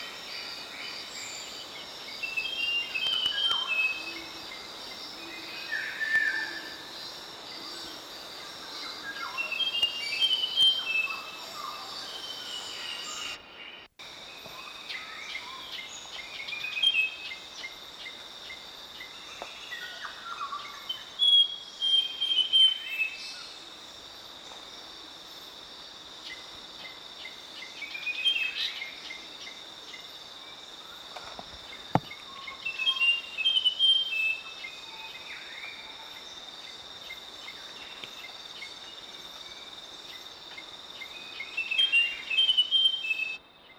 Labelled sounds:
Northern Fantail (Rhipidura rufiventris)
- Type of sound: song